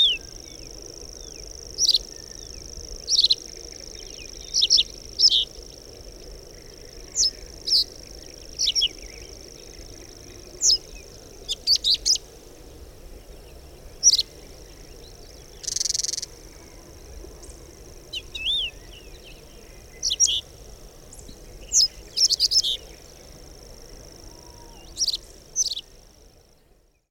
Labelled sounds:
Whinchat (Saxicola rubetra)
- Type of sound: song